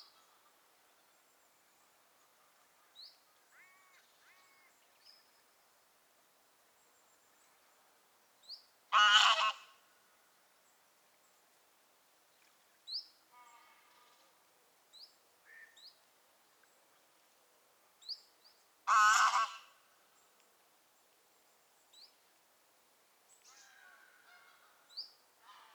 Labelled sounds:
Greylag Goose (Anser anser)
- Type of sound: call